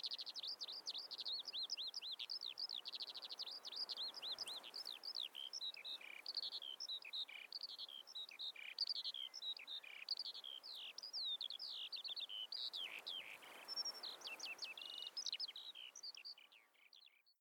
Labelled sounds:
Eurasian Skylark (Alauda arvensis)
- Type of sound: song